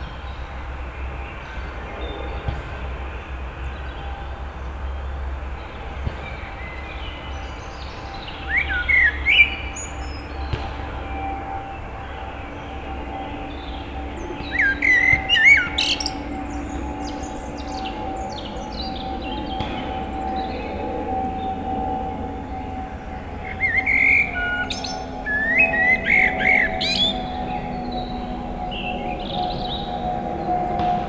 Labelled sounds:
Common Blackbird (Turdus merula)
- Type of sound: song